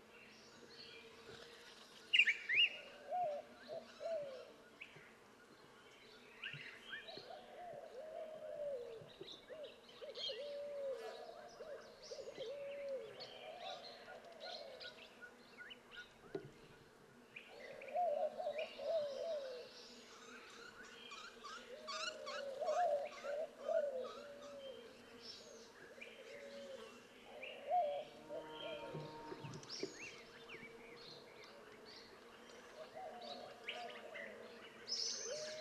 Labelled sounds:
Red-billed Pigeon (Patagioenas flavirostris)
- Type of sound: song